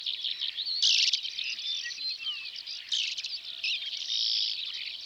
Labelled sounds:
Mediterranean Short-toed Lark (Alaudala rufescens)
- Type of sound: call
- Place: Campo de Belchite (near Codo), Zaragoza, Aragon, Spain
- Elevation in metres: 260
- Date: 2022-05-18 06:00